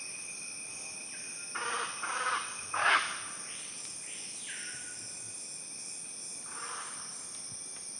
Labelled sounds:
Blue-and-yellow Macaw (Ara ararauna)
- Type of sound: alarm call
- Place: Fitzcarrald, Manú Province, Madre de Dios, Peru
- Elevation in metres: 360
- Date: 2017-10-26 16:30